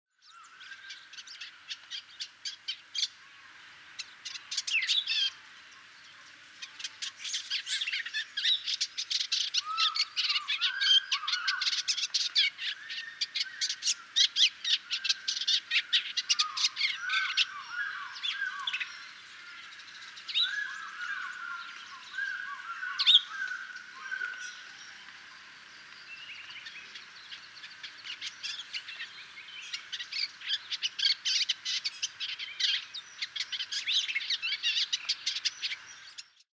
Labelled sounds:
Sedge Warbler (Acrocephalus schoenobaenus)
- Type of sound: song
- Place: Lake Awassa, Ethiopia
- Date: 2015-12-17 10:00